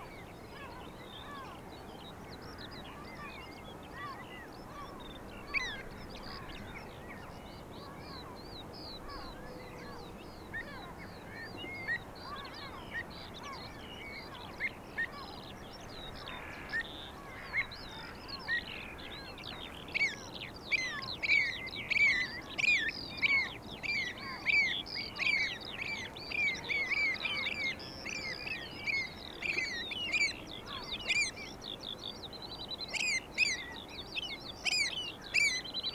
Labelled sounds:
Pied Avocet (Recurvirostra avosetta)
- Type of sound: call